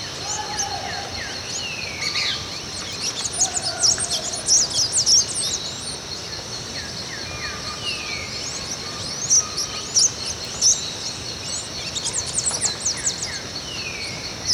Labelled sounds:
Dusky-billed Parrotlet (Forpus modestus)
- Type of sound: song